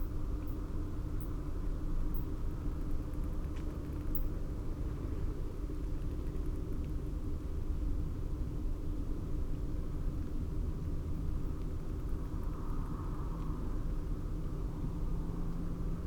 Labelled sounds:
Tawny Owl (Strix aluco)
- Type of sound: call